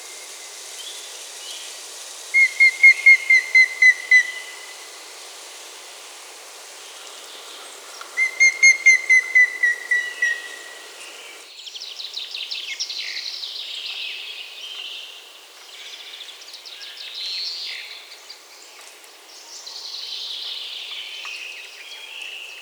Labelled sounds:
Grey-headed Woodpecker (Picus canus)
- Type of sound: song
- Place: Włodawa (near Żłobek), włodawski, lubelskie, Poland
- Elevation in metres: 160
- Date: 2019-03-21 09:00